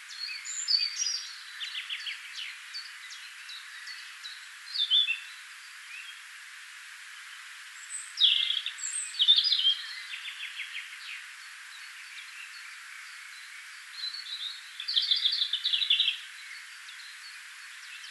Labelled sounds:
European Robin (Erithacus rubecula)
- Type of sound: song